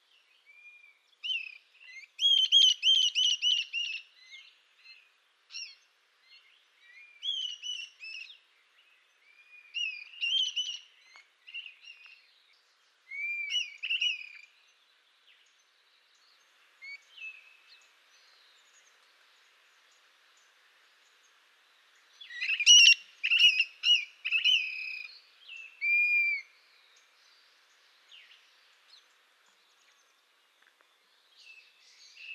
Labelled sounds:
Dusky-capped Flycatcher (Myiarchus tuberculifer)
- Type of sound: call